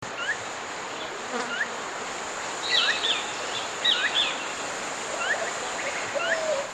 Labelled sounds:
Phainopepla (Phainopepla nitens)
- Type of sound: call
- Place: Patagonia State Park, Patagonia, Arizona, United States
- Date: 1992-06-23
- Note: Hoi call